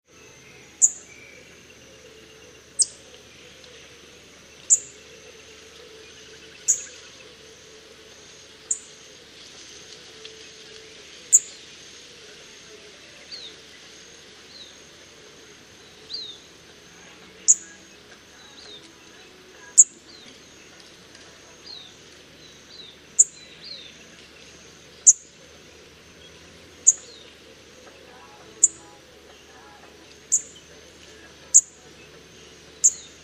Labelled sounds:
Striated Starling (Aplonis striata)
- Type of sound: call
- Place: Lifou, New Caledonia, France
- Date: 2009-06-28